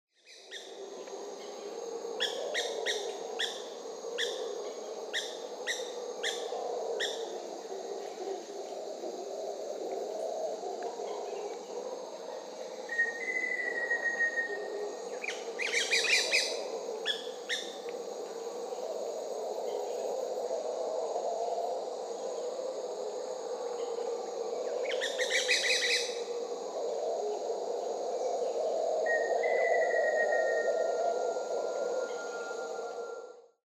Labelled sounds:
Santarem Parakeet (Pyrrhura amazonum)
- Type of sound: song
- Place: Serra dos Carajás. Rio Parauapebas, Brazil
- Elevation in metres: 160
- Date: 2015-07-17 17:30